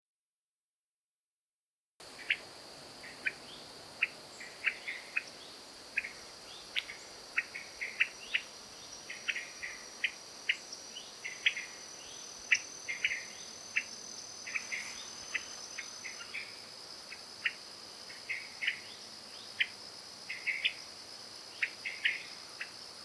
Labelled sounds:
Hermit Thrush (Catharus guttatus)
- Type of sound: call
- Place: Private Property, Mayo, Lafayette County, Florida, United States
- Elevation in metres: 30
- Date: 2022-11-26 09:30